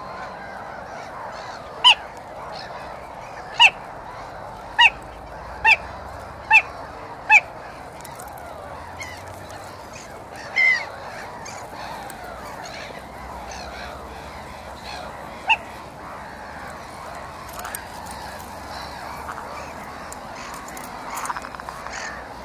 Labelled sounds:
Little Crake (Zapornia parva)
- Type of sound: song